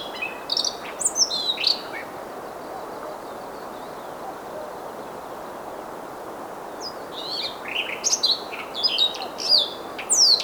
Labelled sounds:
Siberian Rubythroat (Calliope calliope)